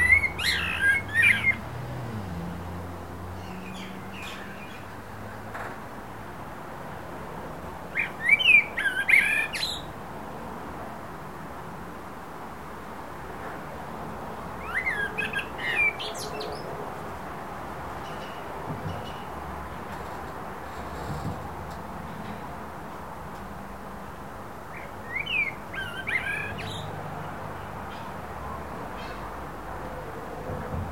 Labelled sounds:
Common Blackbird (Turdus merula)
- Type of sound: song